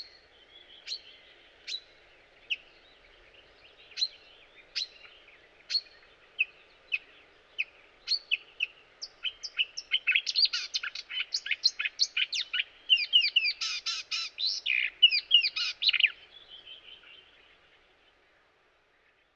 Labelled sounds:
Marsh Warbler (Acrocephalus palustris)
- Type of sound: song